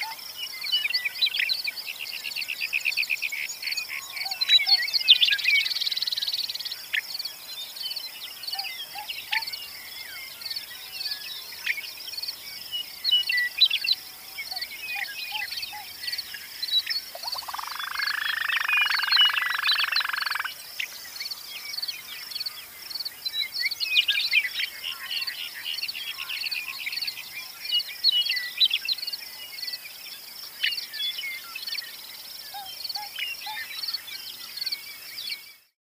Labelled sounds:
Upland Sandpiper (Bartramia longicauda)
- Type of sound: call